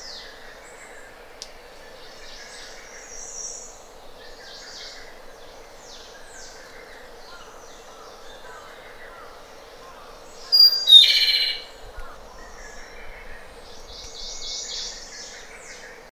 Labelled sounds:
Japanese Robin (Larvivora akahige)
- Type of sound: song